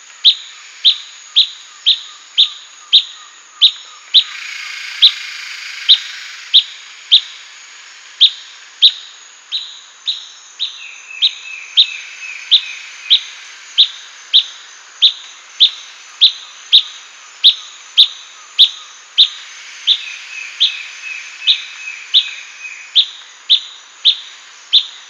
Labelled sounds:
White-throated Pewee (Contopus albogularis)
- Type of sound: song